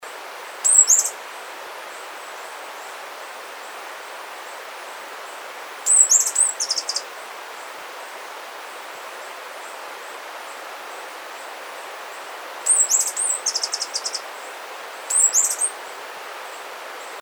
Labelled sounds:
Andean Emerald (Uranomitra franciae)
- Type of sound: song
- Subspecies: viridiceps
- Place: Tandayapa Bird Lodge, Tandayapa Valley, Pichincha, Ecuador
- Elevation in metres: 1720
- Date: 2001-02-01 15:00